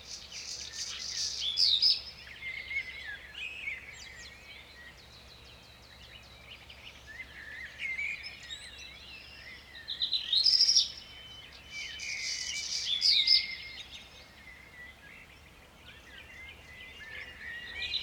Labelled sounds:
Black Redstart (Phoenicurus ochruros)